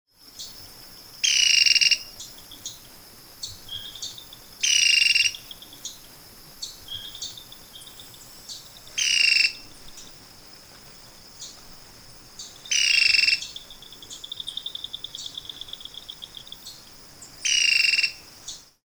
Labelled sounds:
Scale-crested Pygmy Tyrant (Lophotriccus pileatus)
- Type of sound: song
- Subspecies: pileatus
- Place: Wildsumaco, 5km NW Guagua Sumaco, Napo, Ecuador
- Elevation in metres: 1450
- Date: 2011-01-28 9:00